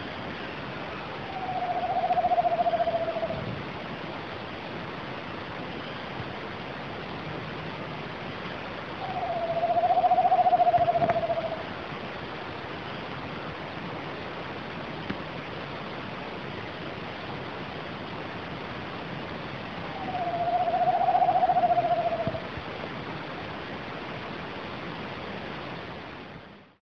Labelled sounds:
Tawny Owl (Strix aluco)
- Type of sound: trilled call